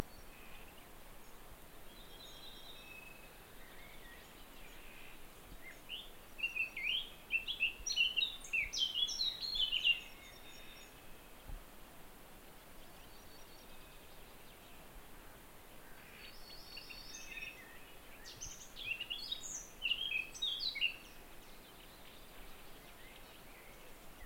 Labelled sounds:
Eurasian Blackcap (Sylvia atricapilla)
- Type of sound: song
- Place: Medno, Brescki rajon, Brest Region, Belarus
- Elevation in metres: 150
- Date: 2021-06-01 08:09